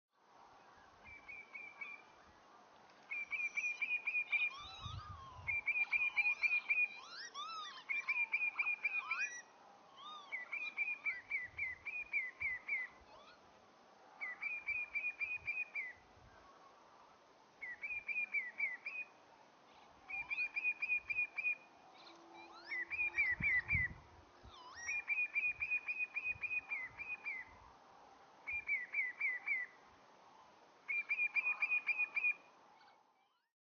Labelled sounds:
Common Redshank (Tringa totanus)
- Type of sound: song
- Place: Hohennauen, Brandenburg, Germany
- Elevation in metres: 25
- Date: 2010-03-25 06:00
- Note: Uncommon type of song